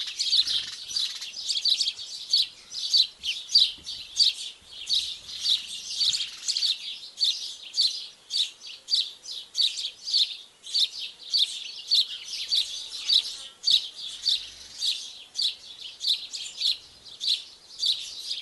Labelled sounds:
House Sparrow (Passer domesticus)